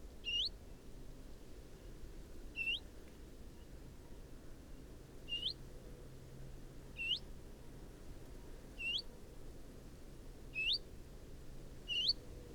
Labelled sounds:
Willow Warbler (Phylloscopus trochilus)
- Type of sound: call